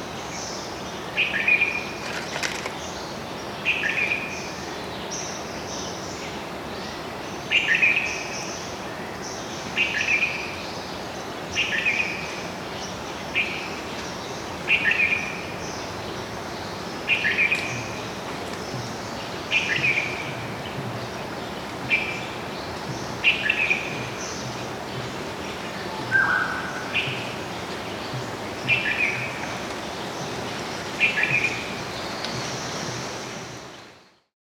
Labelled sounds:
Red-vented Bulbul (Pycnonotus cafer)
- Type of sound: song